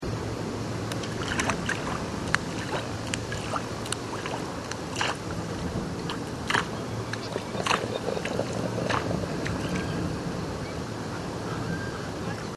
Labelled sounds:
Blue-billed Duck (Oxyura australis)
- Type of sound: Display splashing and wing beats, call
- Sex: male
- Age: adult
- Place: Oatlands, Southern Midlands Council, Tasmania, Australia
- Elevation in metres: 400
- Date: 2021-01-24 17:30
- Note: Short splashes, sounds made by the wings, and a single nasal note by male displaying